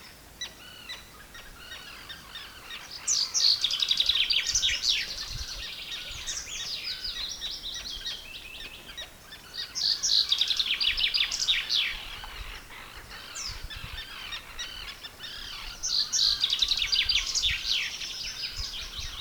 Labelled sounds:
Common Chaffinch (Fringilla coelebs)
- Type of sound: song